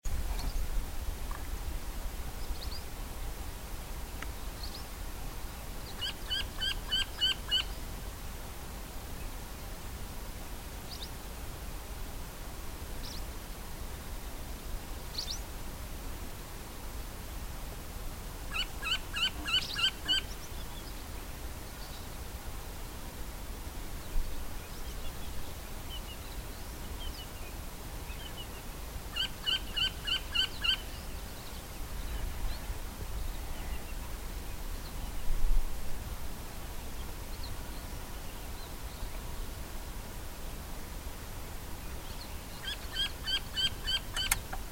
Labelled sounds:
Red-throated Wryneck (Jynx ruficollis)
- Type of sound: call
- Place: Cradock, Stormberg District, Eastern Cape, South Africa
- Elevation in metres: 1100
- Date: 2016-02-07 08:30